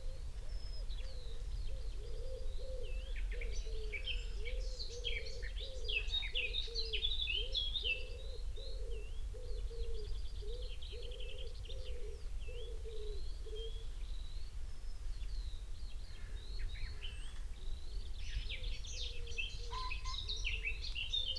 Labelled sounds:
Eurasian Blackcap (Sylvia atricapilla)
- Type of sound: song